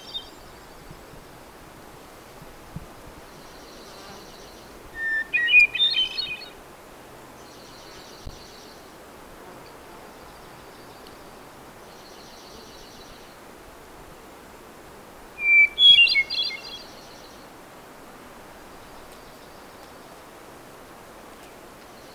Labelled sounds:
Hermit Thrush (Catharus guttatus)
- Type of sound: song